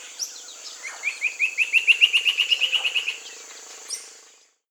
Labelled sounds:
Point-tailed Palmcreeper (Berlepschia rikeri)
- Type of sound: song
- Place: Reserva Natural Palmarí, Rio Javarí, AM, Brazil
- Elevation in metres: 80
- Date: 2020-10-10 07:30